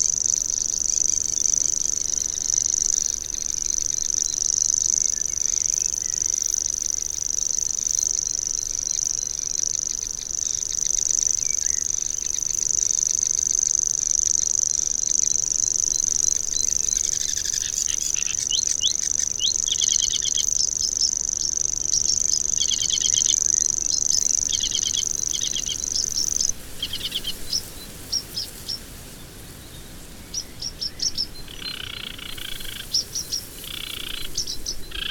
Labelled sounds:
Sedge Warbler (Acrocephalus schoenobaenus)
- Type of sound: song